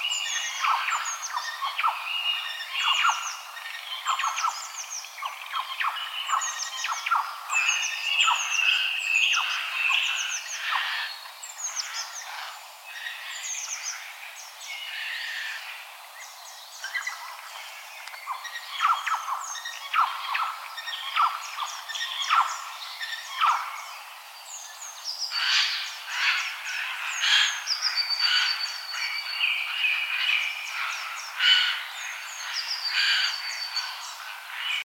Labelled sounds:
Eurasian Jay (Garrulus glandarius)
- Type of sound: spring calls